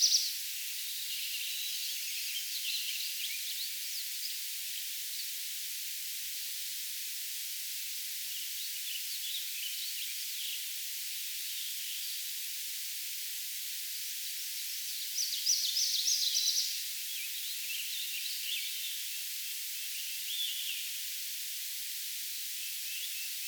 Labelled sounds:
Nashville Warbler (Leiothlypis ruficapilla)
- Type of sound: song